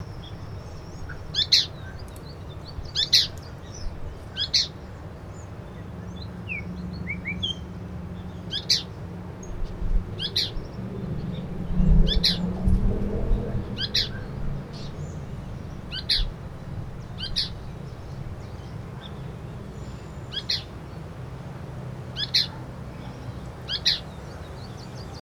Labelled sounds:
Pale-breasted Spinetail (Synallaxis albescens)
- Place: Lago del ICA, Colombia
- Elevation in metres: 1400
- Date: 2023-05-28 15:30